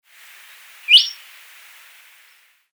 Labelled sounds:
Andean Tinamou (Nothoprocta pentlandii)
- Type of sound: song
- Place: Quillacolla, Cochabamba, Bolivia